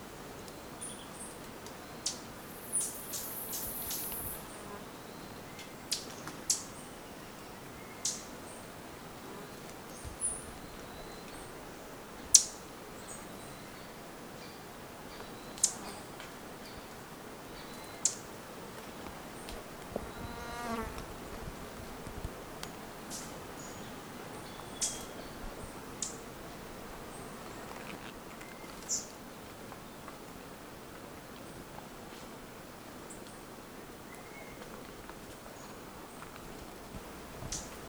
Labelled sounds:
Ashy-throated Bush Tanager (Chlorospingus canigularis)
- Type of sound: call